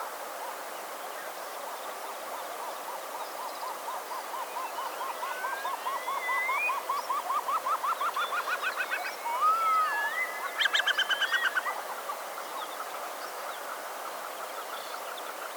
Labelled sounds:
Altai Snowcock (Tetraogallus altaicus)